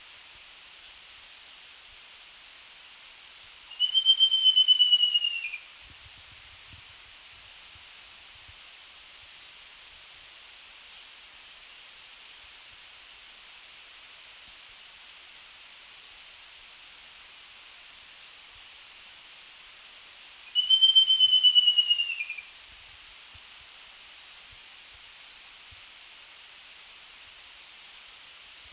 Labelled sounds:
Slaty-crowned Antpitta (Grallaricula nana)
- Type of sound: song